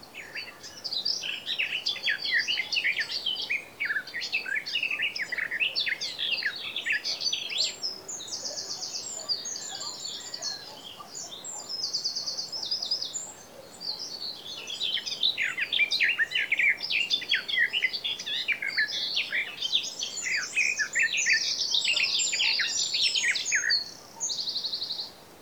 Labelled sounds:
Garden Warbler (Sylvia borin)
- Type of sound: song